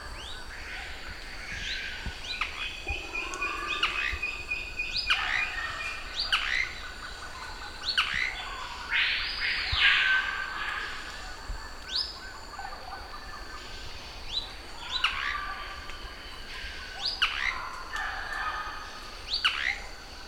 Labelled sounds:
Blue-crowned Manakin (Lepidothrix coronata)
- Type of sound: song
- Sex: male
- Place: Caracaraí, Roraima, Brazil
- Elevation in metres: 100
- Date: 2016-01-21 08:00